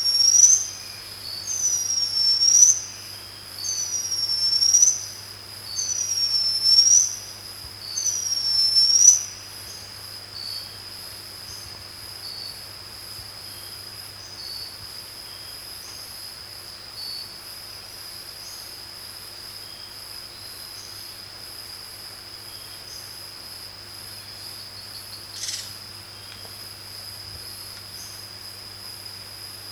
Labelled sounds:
Andean Laniisoma (Laniisoma buckleyi)